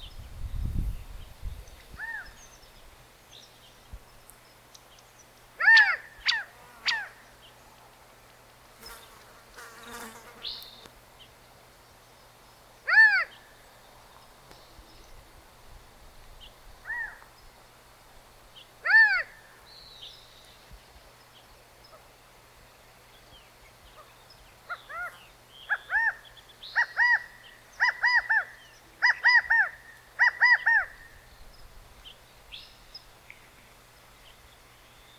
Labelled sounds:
California Quail (Callipepla californica)
- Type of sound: song